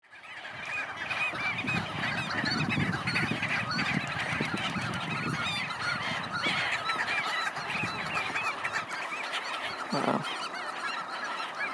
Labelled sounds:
Fluttering Shearwater (Puffinus gavia)
- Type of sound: call
- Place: near Matakana, Auckland, New Zealand
- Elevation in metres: 10
- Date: 2021-04-05 14:00